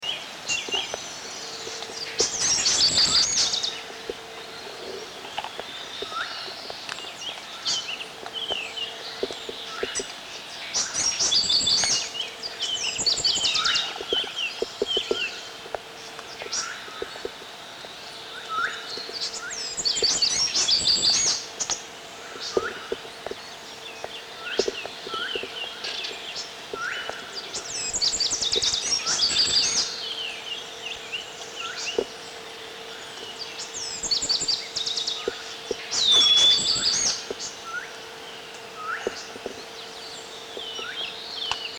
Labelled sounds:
House Wren (Troglodytes aedon)
- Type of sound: song
- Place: near Sozoranga, Loja, Ecuador
- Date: 1991-02-04
- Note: Previously published on AVoCet as AV10205. Certainty: 100%. ID determined by: not specifically indicated; recordist normally sees birds recorded and indicates if any question. GPS: Google Earth